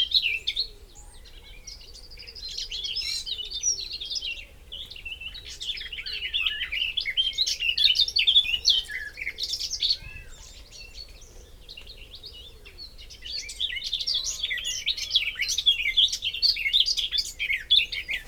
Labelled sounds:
Garden Warbler (Sylvia borin)
- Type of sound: song